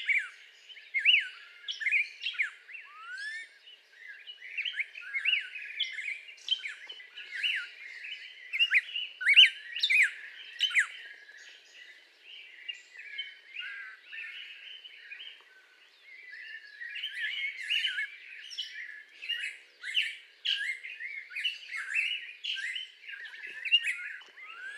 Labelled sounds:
Yellow Grosbeak (Pheucticus chrysopeplus)
- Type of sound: song